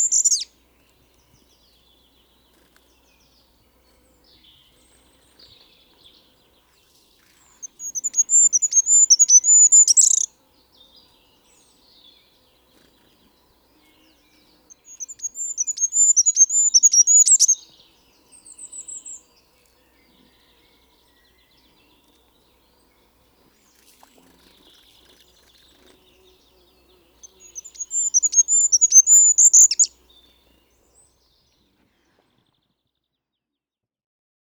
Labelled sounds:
Goldcrest (Regulus regulus)
- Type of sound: song